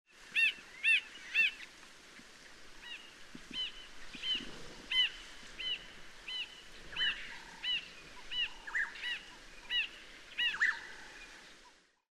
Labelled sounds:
Spot-flanked Barbet (Tricholaema lacrymosa)